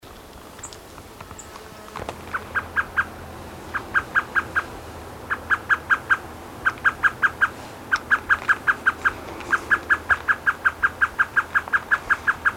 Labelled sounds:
Blackish Tapaculo (Scytalopus latrans)
- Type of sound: song
- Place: Zamora-Chinchipe: camp on Ventanilla-Christopher Parson trail, Reserva Tapichalaca, Ecuador
- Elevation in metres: 2650
- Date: 2005-09-12 17:00